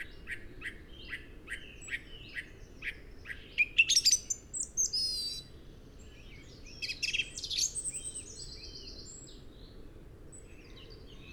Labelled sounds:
Song Thrush (Turdus philomelos)
- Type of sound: song